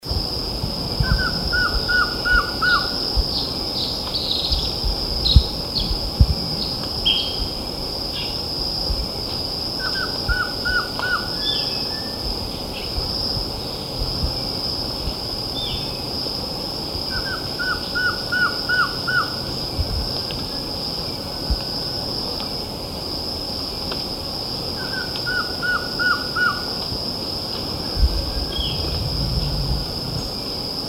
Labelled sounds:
Collared Trogon (Trogon collaris)
- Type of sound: song
- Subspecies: collaris
- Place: Morona-Santiago: w-slope Cord. de Cutucú, Ecuador
- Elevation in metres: 1670
- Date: 2002-08-19 12:35